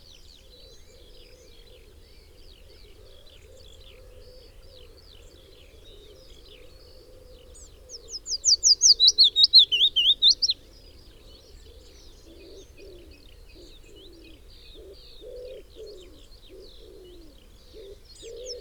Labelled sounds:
Willow Warbler (Phylloscopus trochilus)